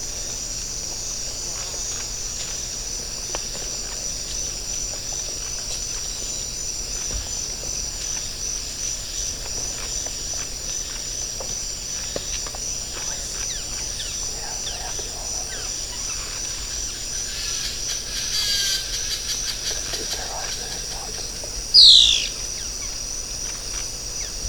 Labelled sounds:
Black-spotted Bare-eye (Phlegopsis nigromaculata)
- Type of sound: call